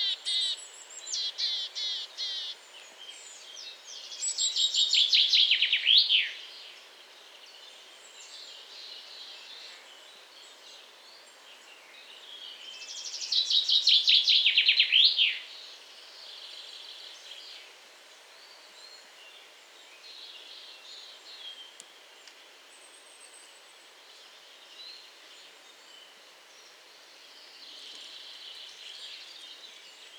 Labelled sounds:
Willow Tit (Poecile montanus)